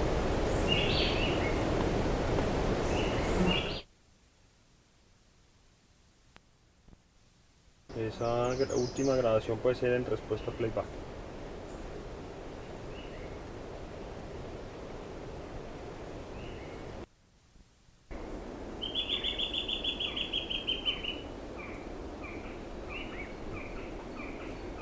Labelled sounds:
Western Fire-eye (Pyriglena maura)